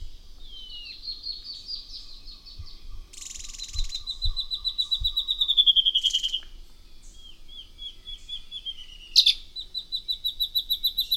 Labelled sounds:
Rufous-faced Antbird (Myrmelastes rufifacies)
- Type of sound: song
- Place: Ipiranga do Norte, Mato Grosso, Brazil
- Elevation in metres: 360
- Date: 2021-10-14 05:30